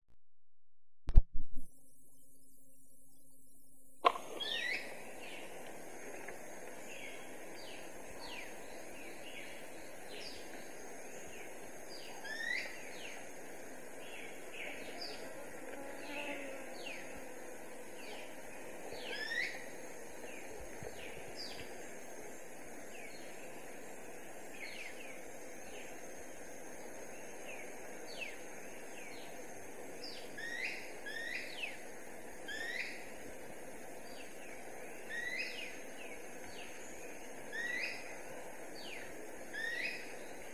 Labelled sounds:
Brownish Twistwing (Cnipodectes subbrunneus)
- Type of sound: call
- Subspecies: subbrunneus
- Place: Pipeline Road, Colon, Panama
- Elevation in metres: 100
- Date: 2010-03-08 09:00